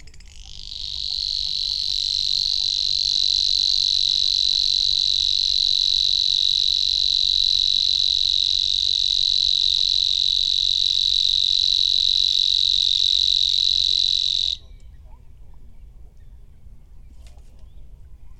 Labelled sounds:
Savi's Warbler (Locustella luscinioides)
- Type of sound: song